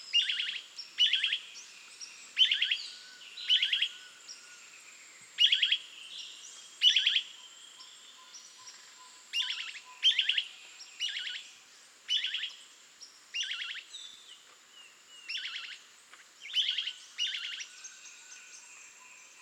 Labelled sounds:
Yellow-throated Flycatcher (Conopias parvus)
- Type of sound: call